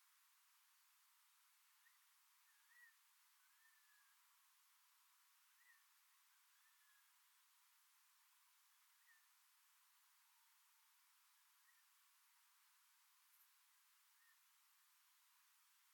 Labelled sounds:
Tawny Owl (Strix aluco)
- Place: Göttingen, Niedersachsen, Germany
- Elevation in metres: 150
- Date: 2021-09-20 03:00